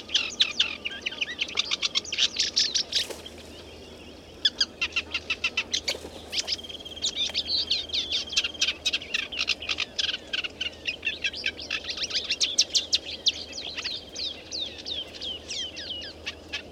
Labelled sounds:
African Reed Warbler (Acrocephalus baeticatus)
- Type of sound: song